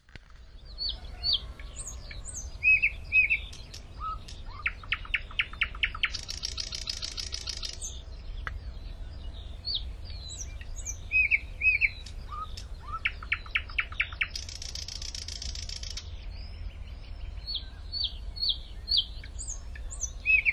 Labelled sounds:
Thrush Nightingale (Luscinia luscinia)
- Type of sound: song
- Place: Gmina Sośnie (near Cieszyn), Ostrów Wielkopolski County, Greater Poland Voivodeship, Poland
- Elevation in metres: 160
- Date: 2012-05-09 06:06